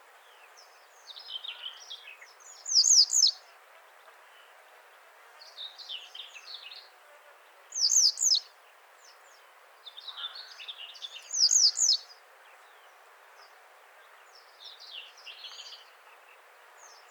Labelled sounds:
Western Yellow Wagtail (Motacilla flava)
- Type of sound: song